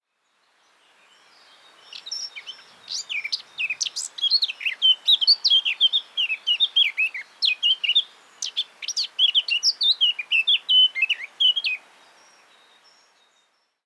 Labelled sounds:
Eurasian Blackcap (Sylvia atricapilla)
- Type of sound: song
- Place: Alba-la-Romaine, Ardèche, Auvergne-Rhône-Alpes [Localisation communale], France
- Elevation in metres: 200
- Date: 2020-03-28 10:00